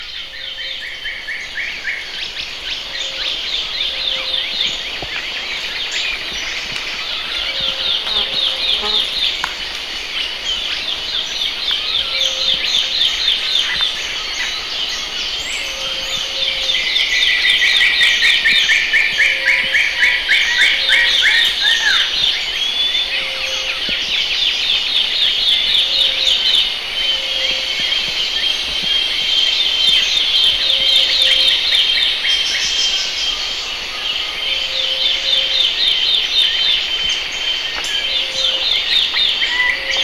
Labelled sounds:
Lemon-chested Greenlet (Hylophilus thoracicus)
- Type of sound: song
- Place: Lower Rio Caura area, Bolivar 50 -, Venezuela
- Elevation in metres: 100
- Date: 1997-03-25 11:00